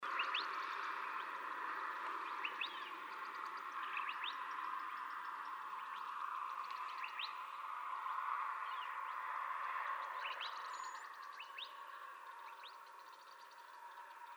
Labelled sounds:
Curve-billed Thrasher (Toxostoma curvirostre)
- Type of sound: call
- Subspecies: palmeri
- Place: Bisbee, Cochise County, Arizona, United States
- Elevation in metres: 1500
- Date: 2016-10-23 07:11
- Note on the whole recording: Third stop in Bisbee, on Arizona Street in natural vegetation with mine tailing ponds, but no residential; Territories Nos 4 and 5 today, with a 6th to come; a couple birds calling and a different one giving some soft phrases e.g., after 0:15